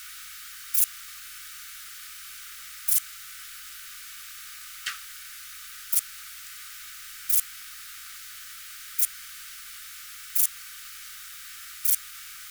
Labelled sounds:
Maquis Bush-cricket (Rhacocleis silvestrii)
- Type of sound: calling song